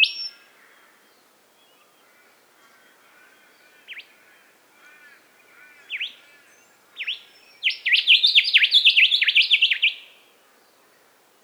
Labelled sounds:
Rufous Whistler (Pachycephala rufiventris)
- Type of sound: song